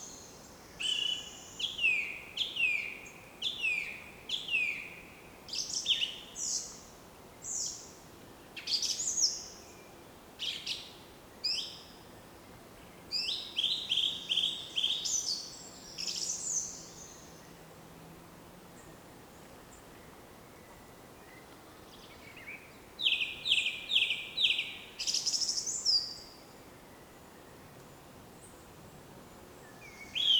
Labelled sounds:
Song Thrush (Turdus philomelos)
- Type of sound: song